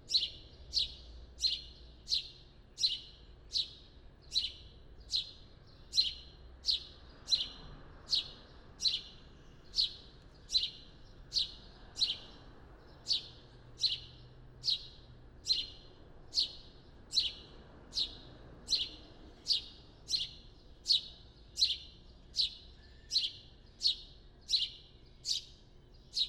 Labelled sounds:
House Sparrow (Passer domesticus)
- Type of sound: song